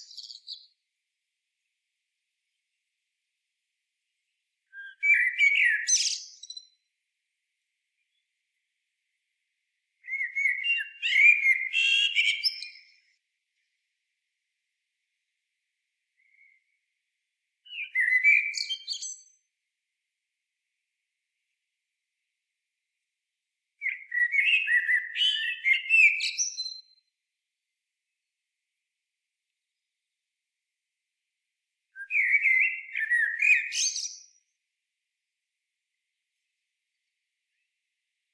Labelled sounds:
Common Blackbird (Turdus merula)
- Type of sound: song